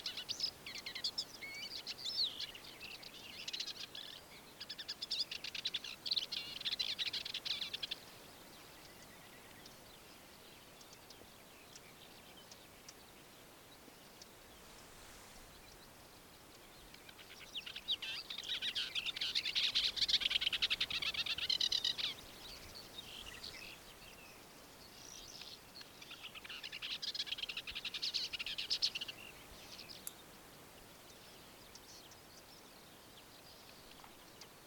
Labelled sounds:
Sykes's Warbler (Iduna rama)
- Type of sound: song